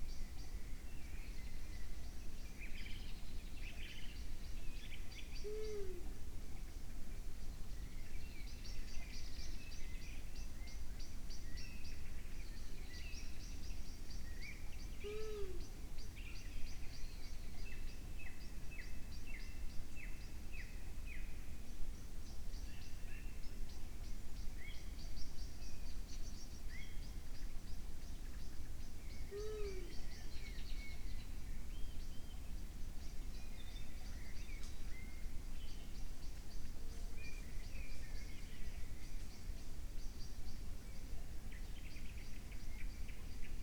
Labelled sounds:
Long-eared Owl (Asio otus)
- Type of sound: song